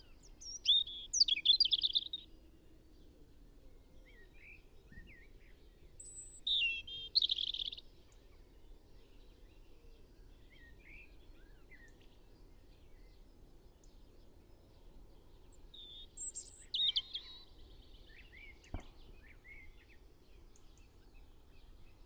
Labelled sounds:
European Robin (Erithacus rubecula)
- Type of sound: song